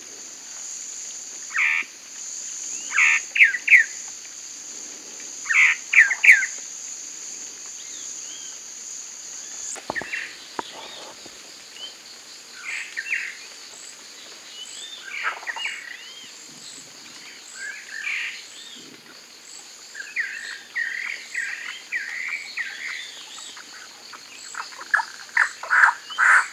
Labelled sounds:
Tropical Mockingbird (Mimus gilvus)
- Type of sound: song